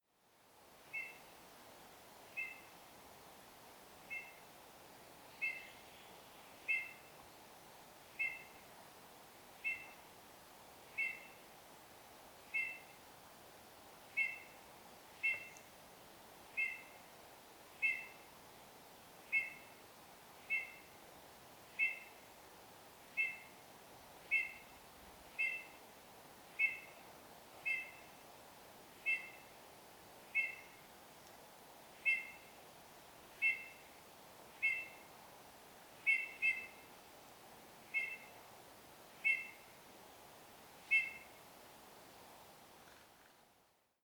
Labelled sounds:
Eurasian Bullfinch (Pyrrhula pyrrhula)
- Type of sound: call
- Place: Oeti, Paide City, Järva maakond, Estonia
- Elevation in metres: 80
- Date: 2019-03-25 19:00